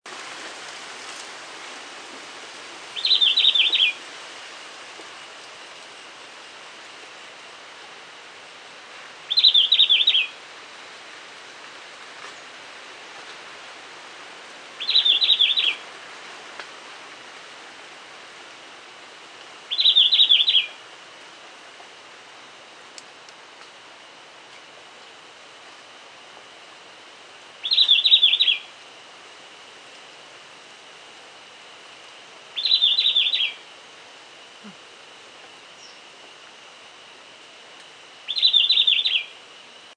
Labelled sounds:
Chin Hills Wren-Babbler (Spelaeornis oatesi)
- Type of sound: song
- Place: Kanpetlet, Mindat, Chin State, Myanmar
- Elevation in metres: 1880
- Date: 2018-04-03 09:30